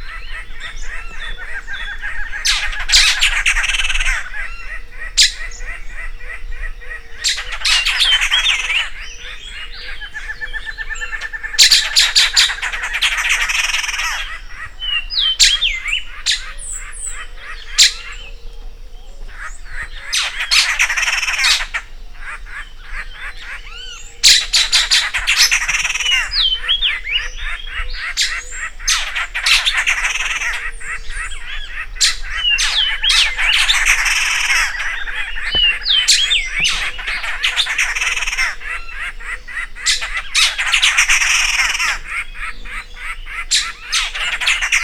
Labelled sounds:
Black-headed Saltator (Saltator atriceps)
- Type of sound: call